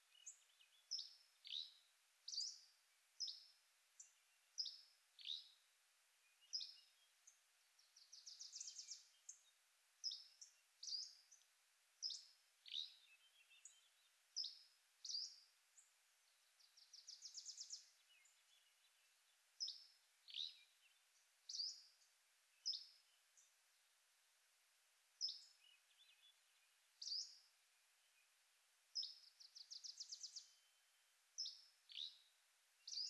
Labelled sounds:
American Dusky Flycatcher (Empidonax oberholseri)
- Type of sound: song